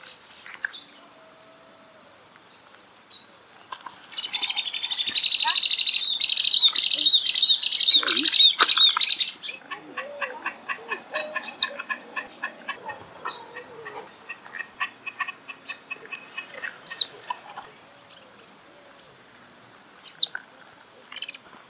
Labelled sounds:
Grey Elaenia (Myiopagis caniceps)
- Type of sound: song
- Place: Abadiânia, Goiás, Rio capivari, Brazil
- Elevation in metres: 8
- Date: 2019-06-29 8:17